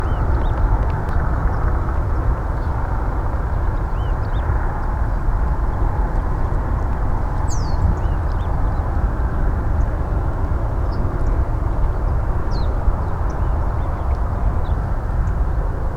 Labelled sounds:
Woodlark (Lullula arborea)
- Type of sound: flight call
- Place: Marzling, Oberbayern, Bayern, Germany
- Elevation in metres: 480
- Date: 2018-10-13 07:50